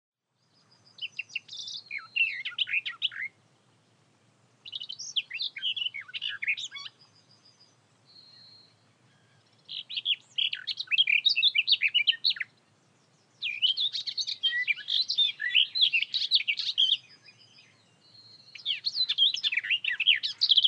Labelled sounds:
Garden Warbler (Sylvia borin)
- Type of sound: song
- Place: Björn, Uppland, Sweden
- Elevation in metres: 50
- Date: 2012-06-06 10:35